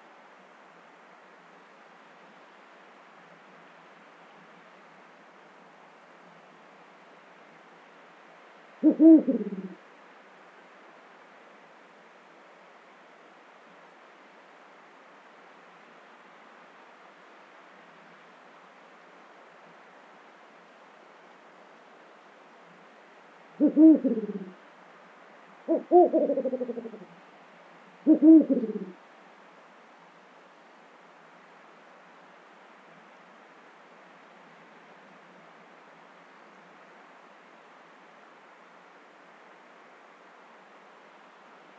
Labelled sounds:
Lesser Horned Owl (Bubo magellanicus)